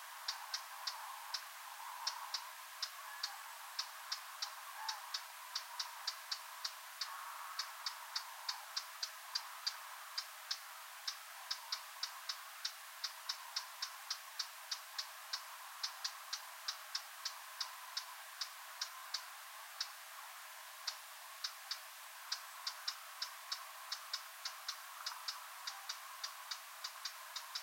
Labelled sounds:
Eurasian Blackcap (Sylvia atricapilla)
- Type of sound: alarm call